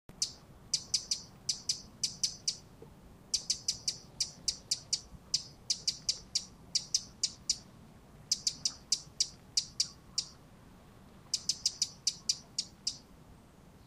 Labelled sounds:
Eurasian Wren (Troglodytes troglodytes)
- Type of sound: call
- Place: Oder-Spree (near Storkow (Mark)), Brandenburg, Germany
- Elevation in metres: 40
- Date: 2015-12-15 08:05